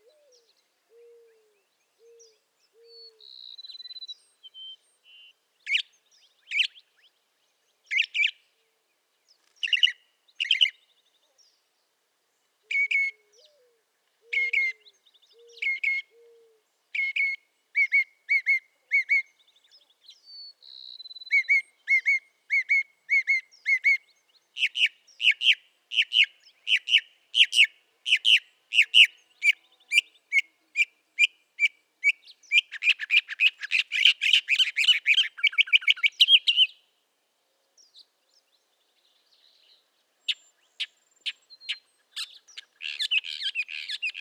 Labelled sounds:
Northern Mockingbird (Mimus polyglottos)